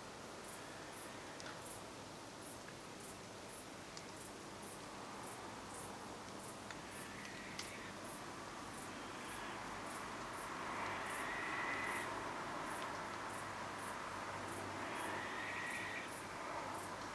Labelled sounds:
Western Barn Owl (Tyto alba)
- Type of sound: flight call